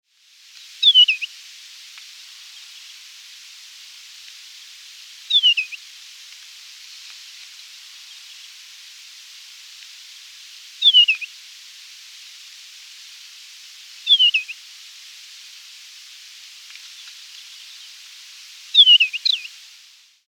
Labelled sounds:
Desert Wheatear (Oenanthe deserti)
- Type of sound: song
- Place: Sugaty, Kazakhstan
- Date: 2000-05-25